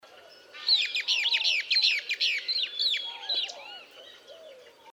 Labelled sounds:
Social Flycatcher (Myiozetetes similis)
- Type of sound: call, interaction call
- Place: nr Puerto Arista, Chiapas, Mexico
- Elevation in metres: 10
- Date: 2015-03-30 08:23